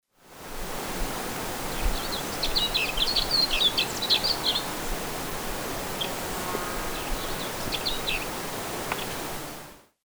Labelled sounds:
Alpine Accentor (Prunella collaris)
- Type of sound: song
- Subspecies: fennelli
- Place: Yushan National Park, Taiwan
- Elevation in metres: 3600
- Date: 2010-06-30 08:00